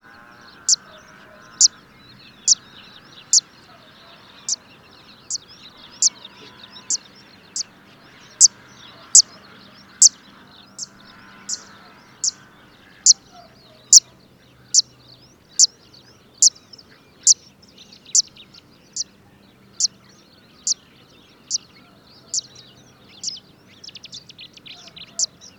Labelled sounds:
Zitting Cisticola (Cisticola juncidis)
- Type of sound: song
- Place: PO de Arrocampo, Saucedilla, Extremadura, Spain
- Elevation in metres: 260
- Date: 2013-04-07 11:23